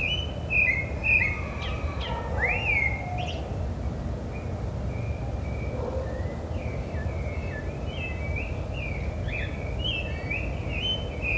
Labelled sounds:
Rufous-bellied Thrush (Turdus rufiventris)
- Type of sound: song